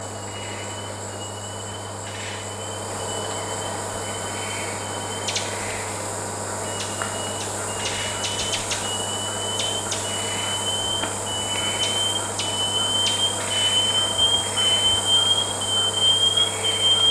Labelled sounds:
Banded Antbird (Dichrozona cincta)
- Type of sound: song
- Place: Ecuador Yasuni Research Station, Ecuador
- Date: 2002-09-21 09:45